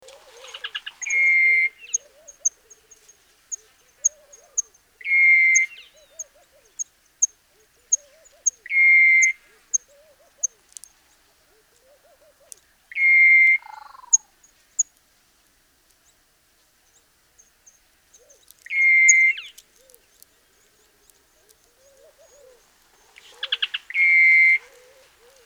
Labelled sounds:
Brubru (Nilaus afer)
- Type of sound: song
- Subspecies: minor
- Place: Bilen Lodge, Ethiopia
- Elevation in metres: 800
- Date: 2014-12-22 17:05
- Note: song from a bird perched at mid-height in an acacia in open, grazed acacia savanna